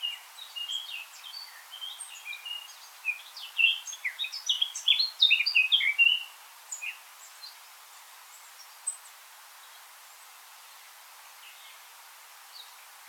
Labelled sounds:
Eurasian Blackcap (Sylvia atricapilla)
- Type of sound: song